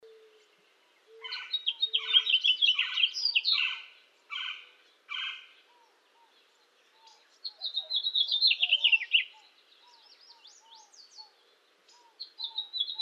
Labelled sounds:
House Finch (Haemorhous mexicanus)
- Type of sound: song
- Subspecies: frontalis
- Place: San Bernardino National Wildlife Refuge, Cochise County, Arizona, United States
- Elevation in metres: 1100
- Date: 2015-05-25 12:12
- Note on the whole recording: Individual No 3 recorded on this date; singing from the top of a tall cottonwood, another singing in the next tree